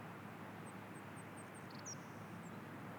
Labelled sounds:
Savannah Sparrow (Passerculus sandwichensis)
- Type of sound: song
- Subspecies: alaudinus
- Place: Ferndale, Humboldt County, California, United States
- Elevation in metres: 0
- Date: 2015-07-09 14:18